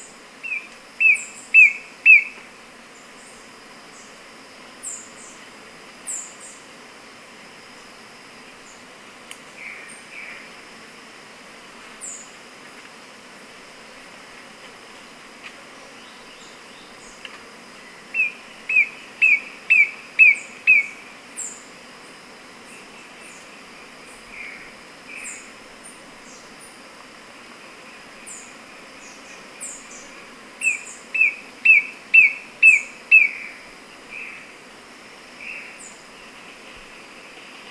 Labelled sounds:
Narrow-billed Antwren (Formicivora iheringi)
- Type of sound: canto